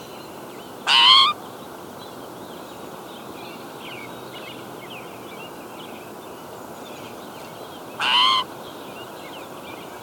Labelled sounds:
Spotted Towhee (Pipilo maculatus)
- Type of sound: call
- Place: Olympia, Thurston County, Washington, United States
- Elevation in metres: 40
- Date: 2019-04-03 06:50